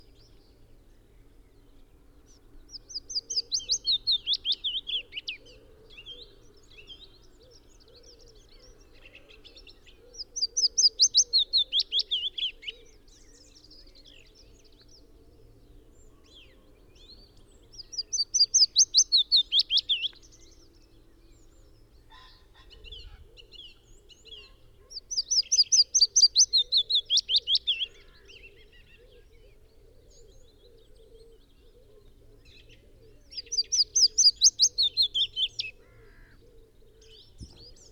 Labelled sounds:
Willow Warbler (Phylloscopus trochilus)
- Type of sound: call, song
- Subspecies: trochilus
- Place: Ryedale District, (near West Lutton), North Yorkshire, England, United Kingdom
- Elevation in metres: 100
- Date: 2020-04-12 07:13